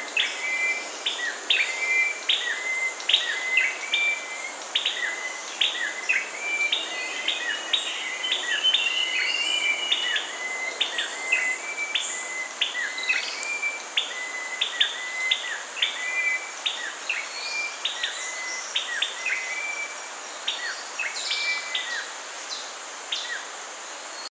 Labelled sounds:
Philippine Tailorbird (Orthotomus castaneiceps)
- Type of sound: song